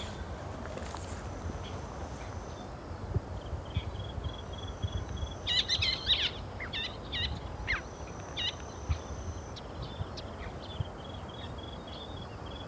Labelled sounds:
White-collared Blackbird (Turdus albocinctus)
- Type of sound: song